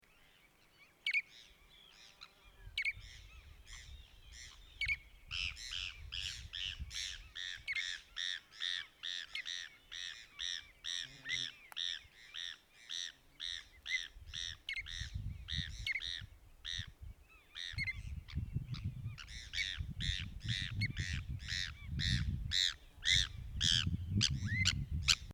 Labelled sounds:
Short-billed Dowitcher (Limnodromus griseus)
- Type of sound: alarm call, call
- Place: Beluga--South Bog, Kenai Peninsula Borough, Alaska, United States
- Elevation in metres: 40
- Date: 2015-06-18 11:00